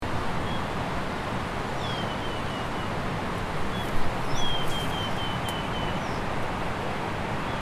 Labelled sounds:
Cinnamon Becard (Pachyramphus cinnamomeus)
- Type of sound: song
- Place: Liborina, Antioquia, Colombia
- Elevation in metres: 460
- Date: 2017-07-21 16:00
- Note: Probably same pair that in XC433492, but at 30 meters. Same habitat conditions